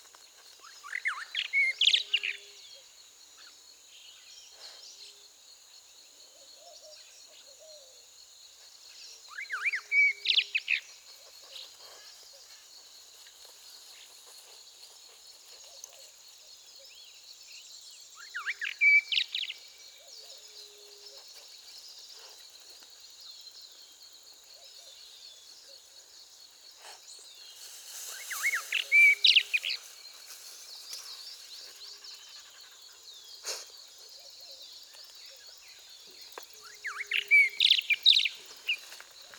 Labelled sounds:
Blue Mockingbird (Melanotis caerulescens)